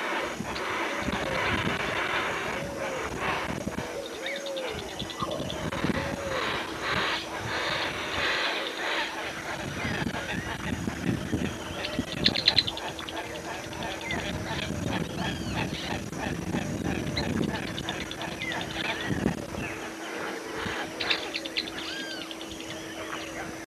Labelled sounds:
Hoatzin (Opisthocomus hoazin)